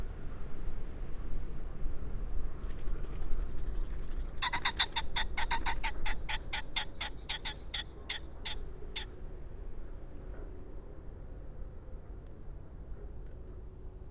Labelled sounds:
Common Pheasant (Phasianus colchicus)
- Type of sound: call, flight call
- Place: Ryedale District (near West Heslerton), North Yorkshire, England, United Kingdom
- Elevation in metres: 170
- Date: 2017-01-25 08:41
- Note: Pheasant calls ... not filtered ... parabolic ... background noise